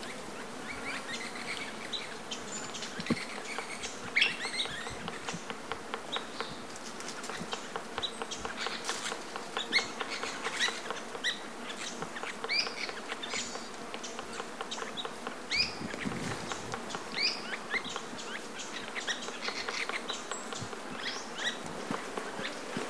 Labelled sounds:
Nutting's Flycatcher (Myiarchus nuttingi)
- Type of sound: call